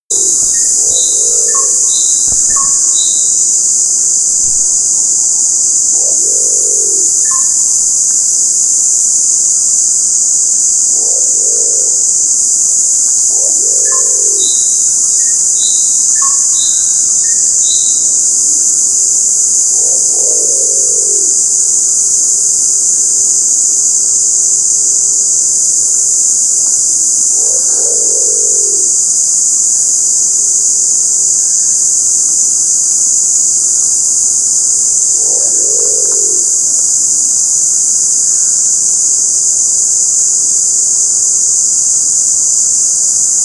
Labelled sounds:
Green Imperial Pigeon (Ducula aenea)
- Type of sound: song
- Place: Manipur NP (aka Mt Harriet) - along road to summit, India
- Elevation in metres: 349
- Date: 2022-03-14 07:29